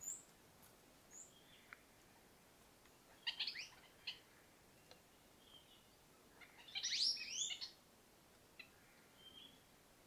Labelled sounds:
Scimitar-winged Piha (Lipaugus uropygialis)
- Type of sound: posible lek